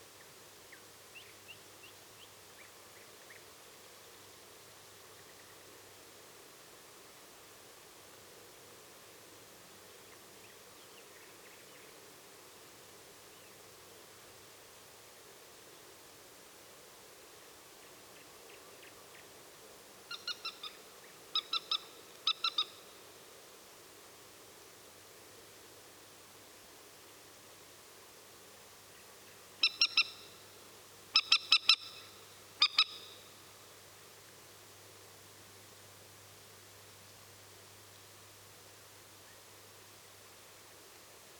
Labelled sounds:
Common Moorhen (Gallinula chloropus)